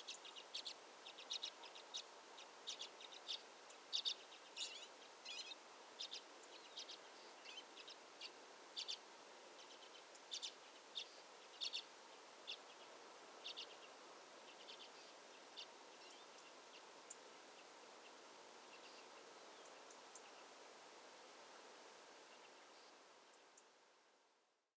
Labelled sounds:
Common Redpoll (Acanthis flammea)